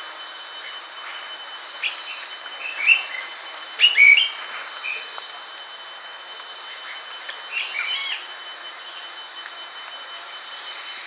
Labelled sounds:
Ashy Bulbul (Hemixos flavala)
- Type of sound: song